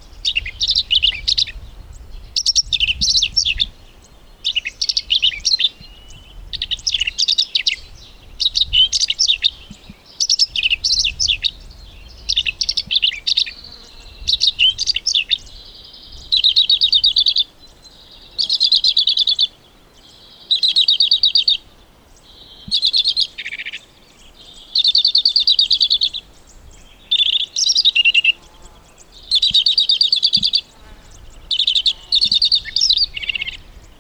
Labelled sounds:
Melodious Lark (Mirafra cheniana)